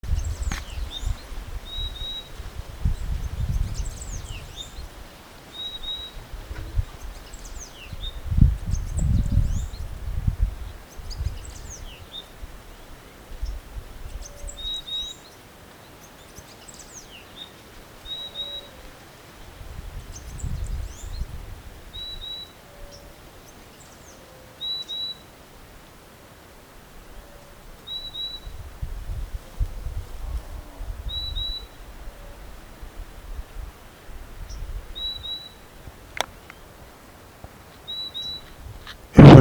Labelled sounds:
Purple-throated Euphonia (Euphonia chlorotica)
- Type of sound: song
- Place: vereda El Delirio, Orocue, Casanare, Colombia
- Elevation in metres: 130
- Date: 2012-02-10 08:24